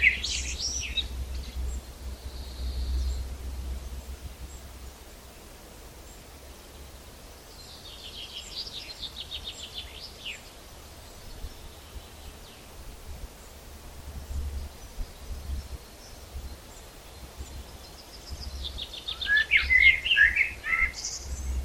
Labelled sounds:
Common Blackbird (Turdus merula)
- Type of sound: song